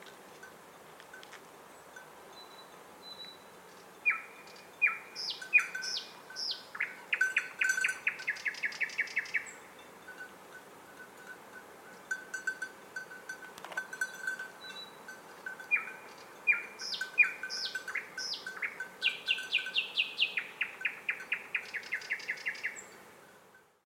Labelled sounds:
Thrush Nightingale (Luscinia luscinia)
- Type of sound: song